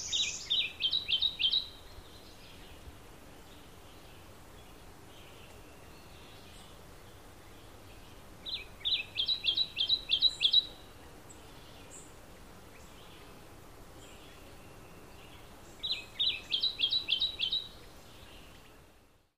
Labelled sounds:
Kentucky Warbler (Geothlypis formosa)
- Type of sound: song